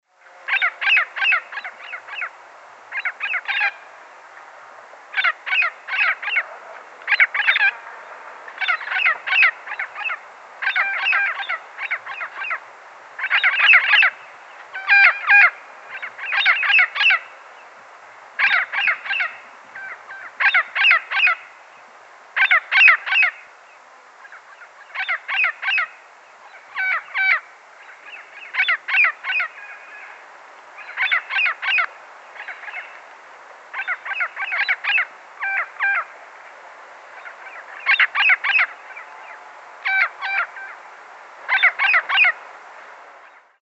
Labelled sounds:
Scaly-naped Amazon (Amazona mercenarius)
- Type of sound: call
- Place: Siberia-Comapara, Santa Cruz, Bolivia
- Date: 1997-03-23